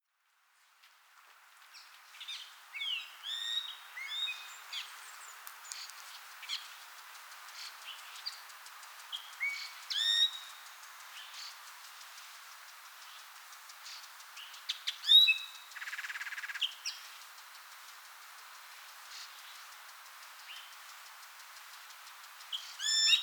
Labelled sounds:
Austral Blackbird (Curaeus curaeus)
- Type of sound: song
- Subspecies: curaeus
- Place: Parque San Borja, Santiago, Región Metropolitana, Chile
- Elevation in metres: 600
- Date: 2020-04-27 07:00
- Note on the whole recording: F1 Shotgun capture